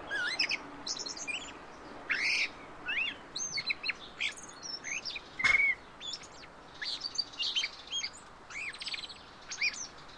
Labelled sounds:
Common Blackbird (Turdus merula)
- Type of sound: subsong